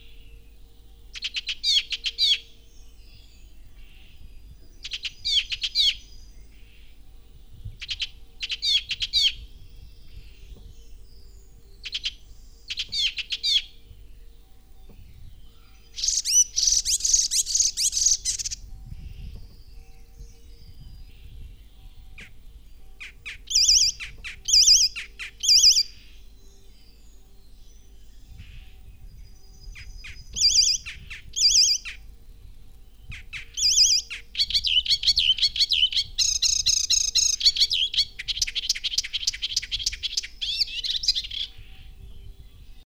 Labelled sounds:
Icterine Warbler (Hippolais icterina)
- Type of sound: song